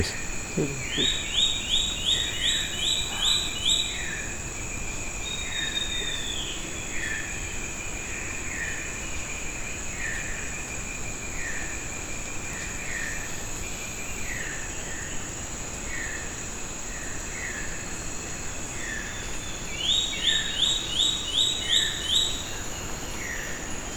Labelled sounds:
Grey-bellied Hawk (Accipiter poliogaster)
- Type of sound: song
- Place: CICRA, PE, Peru
- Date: 2007-12-05 05:43
- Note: Habitat: Terra firme. Weather: Cool, windy, thundery. Perch height: 30m. Distance to observer: 18m. Id-ed by: Sight. Sex of main vocalizer: M. Number vocalizing: 1